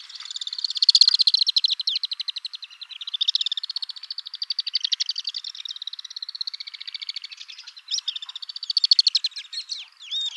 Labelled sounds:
Alpine Swift (Tachymarptis melba)
- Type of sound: flight call
- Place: Cala Moresca, Monte Argentario, Grosseto, Italy
- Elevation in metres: 150
- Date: 2011-03-31 10:30